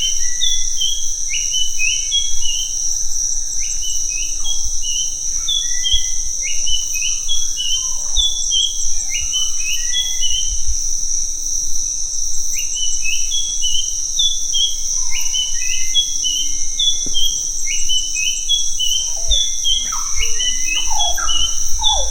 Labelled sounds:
Large-billed Gerygone (Gerygone magnirostris)
- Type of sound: dawn song